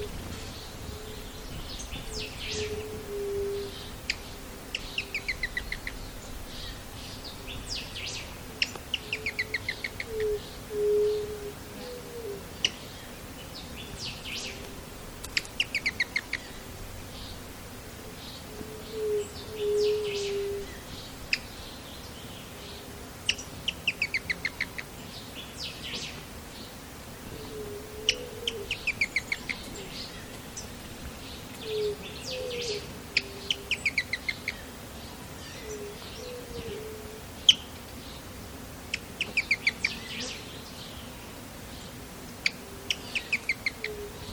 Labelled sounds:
Pearly-vented Tody-Tyrant (Hemitriccus margaritaceiventer)
- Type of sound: calls